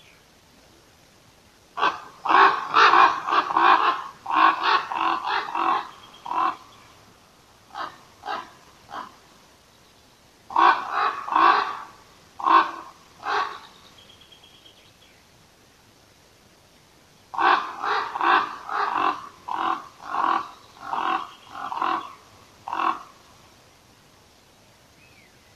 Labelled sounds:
Northern Raven (Corvus corax)
- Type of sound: call